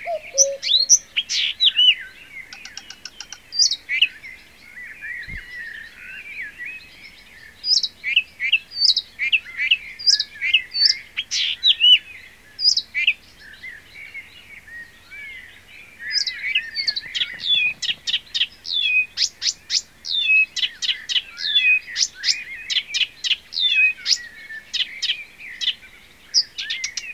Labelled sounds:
Blyth's Reed Warbler (Acrocephalus dumetorum)
- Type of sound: song